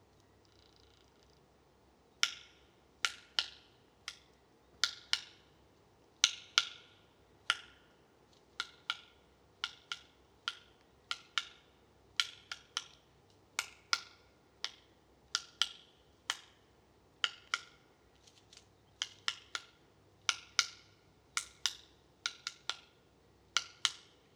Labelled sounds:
Black Woodpecker (Dryocopus martius)
- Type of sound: pecking
- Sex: male
- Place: Bådahällan, Umeå Municipality, Västerbotten County, Sweden
- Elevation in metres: 0
- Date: 2023-02-03 08:30
- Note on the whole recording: SNR 62dB (ISO/ITU). BW working the base of a Norway spruce tree